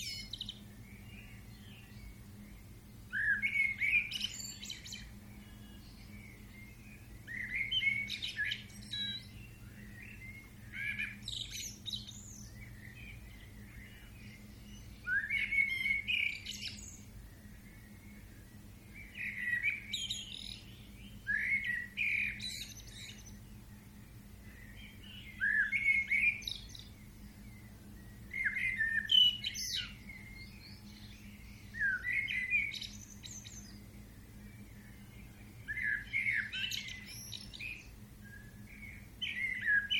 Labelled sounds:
Common Blackbird (Turdus merula)
- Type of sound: song